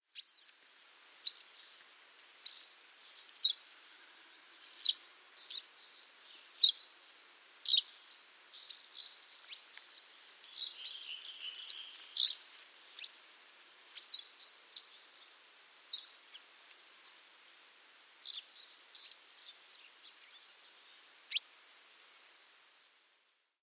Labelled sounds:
Western Yellow Wagtail (Motacilla flava)
- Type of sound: song
- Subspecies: thunbergi
- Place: Kolari, Tunturi Lapland, Lapland, Finland
- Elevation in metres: 180
- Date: 2017-06-18 16:00